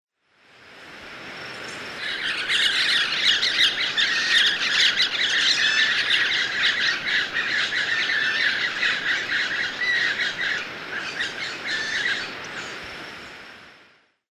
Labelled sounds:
White-breasted Parakeet (Pyrrhura albipectus)
- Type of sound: call
- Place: Zamora-Chinchipe: lower Loja-Zamora road, Ecuador
- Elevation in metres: 1450
- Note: Moore et al. 2013: Bird Sounds of Ecuador DVD Perched large group